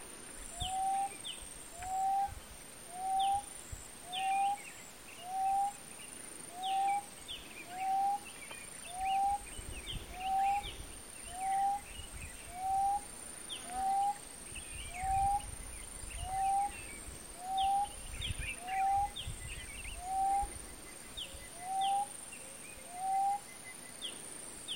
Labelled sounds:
Red-chested Flufftail (Sarothrura rufa)
- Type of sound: call
- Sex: male
- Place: Choma, Southern, Zambia
- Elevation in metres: 1400
- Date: 2015-02-02 16:30
- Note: Two males were heard calling from an area of Bullrushes in the centre of a small marsh. The recording is of one of the males. The recording has not been altered in any way